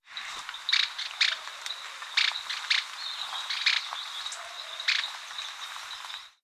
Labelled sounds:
Lulu's Tody-Flycatcher (Poecilotriccus luluae)